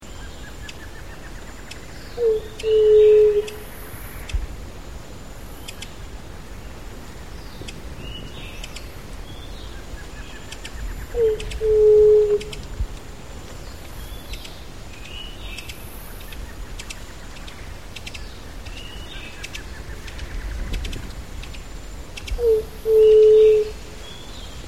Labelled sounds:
White-tipped Dove (Leptotila verreauxi)
- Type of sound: song
- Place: Guus Knijnenburg's Farm, Santa Cruz, Bolivia
- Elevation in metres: 275
- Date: 1994-02-13 9:45
- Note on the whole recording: Flew off at the end